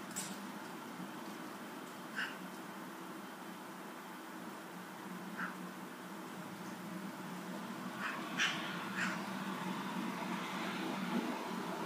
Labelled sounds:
Eurasian Magpie (Pica pica)
- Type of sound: call